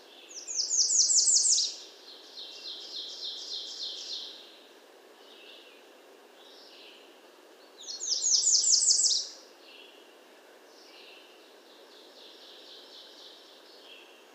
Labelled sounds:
American Redstart (Setophaga ruticilla)
- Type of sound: song